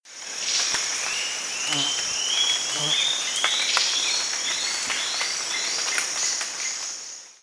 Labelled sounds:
Common Scale-backed Antbird (Willisornis poecilinotus)
- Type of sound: song
- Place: Roura, Montagne des Chevaux, French Guiana
- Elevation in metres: 110
- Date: 2020-01-01 08:30